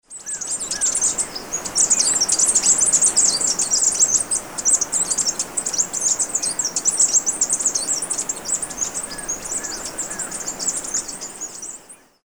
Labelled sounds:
Blue-backed Conebill (Conirostrum sitticolor)
- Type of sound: song, partly in flight
- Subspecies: sitticolor
- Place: Pichincha: Yanacocha, Volcán Pichincha, Ecuador
- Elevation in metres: 3500